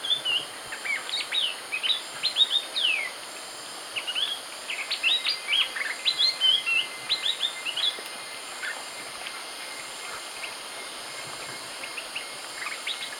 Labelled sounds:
Grey-bellied Bulbul (Ixodia cyaniventris)
- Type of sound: song